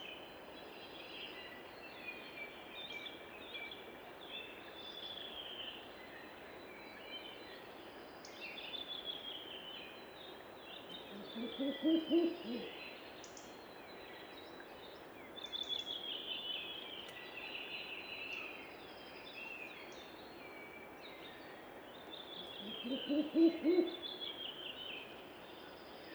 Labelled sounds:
Ural Owl (Strix uralensis)